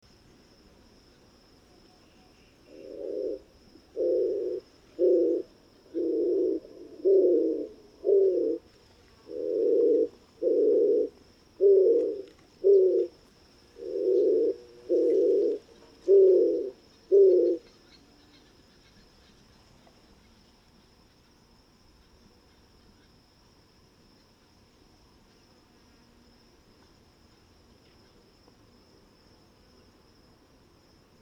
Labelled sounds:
Dusky Turtle Dove (Streptopelia lugens)
- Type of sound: song
- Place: Portuguese Bridge, Debre Libanos, Ethiopia
- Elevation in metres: 3100
- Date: 2014-12-19 13:00